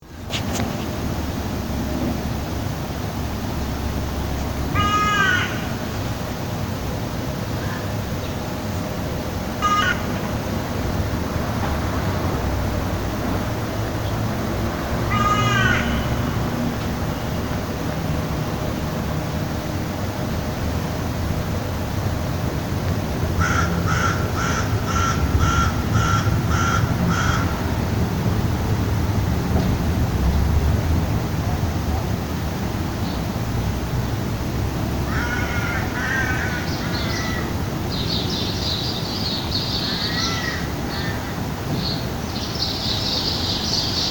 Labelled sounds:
Hooded Crow (Corvus cornix)
- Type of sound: call
- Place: Yerevan, Yerevan, Armenia
- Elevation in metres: 1000
- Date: 2019-10-24 09:00
- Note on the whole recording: After the first three calls of the hooded crow (resembling child cry), there are other sounds of birds — both of the hooded crows and other birds